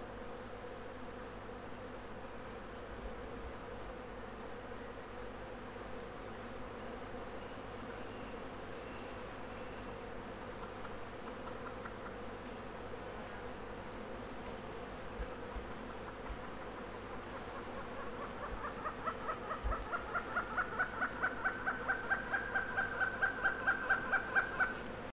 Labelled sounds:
Grey-headed Kite (Leptodon cayanensis)
- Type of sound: call